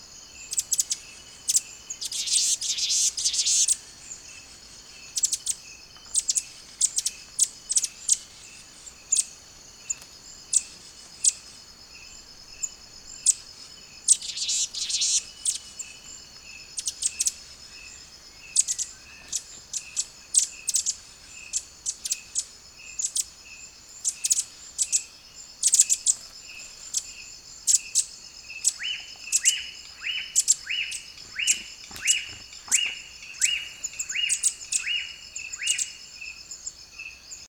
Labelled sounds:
Grey Penduline Tit (Anthoscopus caroli)